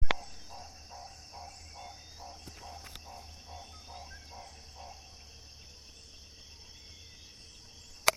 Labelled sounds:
Yellow-billed Turaco (Tauraco macrorhynchus)
- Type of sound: call
- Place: Kakum Nationalpark, Ghana
- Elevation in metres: 208
- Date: 2010-01-16 07:27